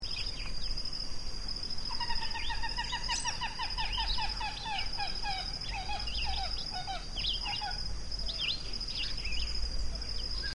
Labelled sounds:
Common Gallinule (Gallinula galeata)
- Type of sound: song
- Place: Reserva Ecológica de Guapi Açu (REGUA), RJ, Brazil
- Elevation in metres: 30
- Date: 2011-11-15 08:56
- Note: Nasal whinny from a bird 15m out in the marsh. Recorded from the footpath near the wetland ponds